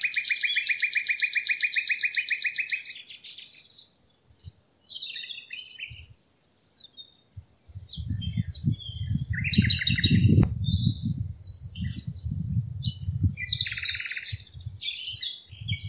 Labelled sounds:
Common Nightingale (Luscinia megarhynchos)